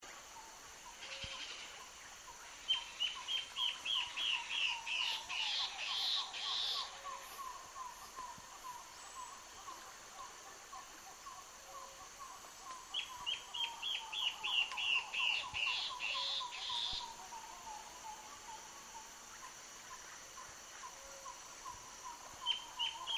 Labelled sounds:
Peruvian Warbling Antbird (Hypocnemis peruviana)
- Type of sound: song
- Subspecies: saturata
- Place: Tierra Blanca, Loreto, Peru
- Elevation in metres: 150
- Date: 2008-05-13 10:00